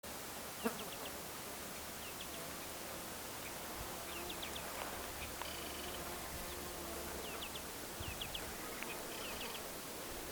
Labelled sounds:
European Greenfinch (Chloris chloris)
- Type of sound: flight call
- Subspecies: turkestanica
- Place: Shieli District, Kyzylorda Province, Kazakhstan
- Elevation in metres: 140
- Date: 2014-05-02 08:30